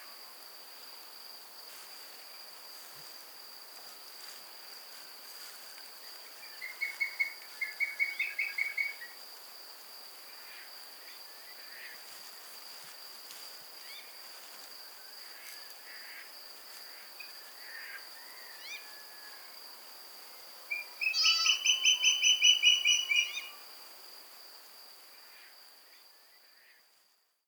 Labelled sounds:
Senegal Thick-knee (Burhinus senegalensis)
- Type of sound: song